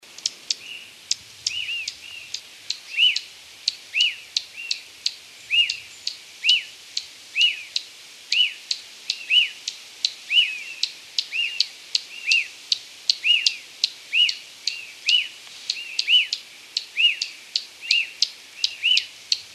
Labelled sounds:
Patagonian Sierra Finch (Phrygilus patagonicus)
- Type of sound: alarm call
- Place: Río Lenca, Parque Nacional Alerce Andino, Llanquihue, Los Lagos, Chile
- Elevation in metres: 150
- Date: 2020-02-25 12:52
- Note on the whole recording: DCB 798-2